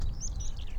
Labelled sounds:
Meadow Pipit (Anthus pratensis)
- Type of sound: flight call
- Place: Leszno, Leszno, wielkopolskie, Poland
- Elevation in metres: 110
- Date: 2022-04-17 14:40
- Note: Bird flying over a field. No edits